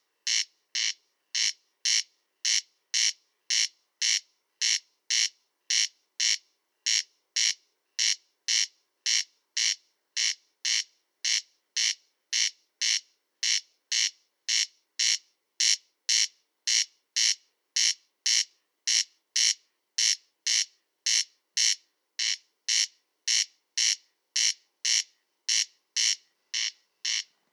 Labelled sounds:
Corn Crake (Crex crex)
- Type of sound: song